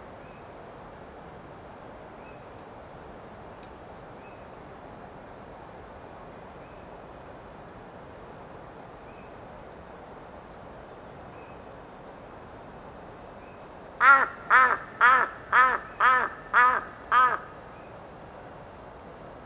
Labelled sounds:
Large-billed Crow (Corvus macrorhynchos)
- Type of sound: call